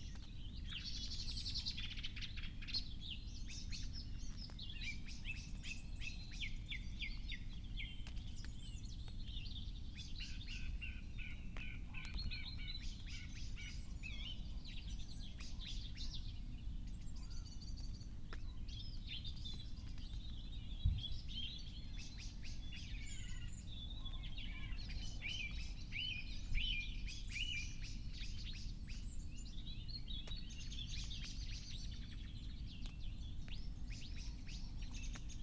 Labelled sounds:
European Robin (Erithacus rubecula)
- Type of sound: song